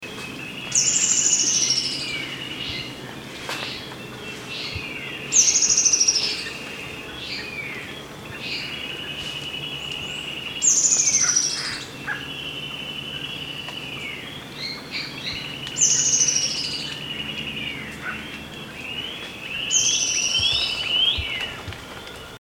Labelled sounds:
Ornate Stipplethroat (Epinecrophylla ornata)
- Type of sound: song
- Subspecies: hoffmannsi
- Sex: male
- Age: adult
- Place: Parauapebas, State of Pará, Brazil
- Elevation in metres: 700
- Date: 2020-10-21 06:30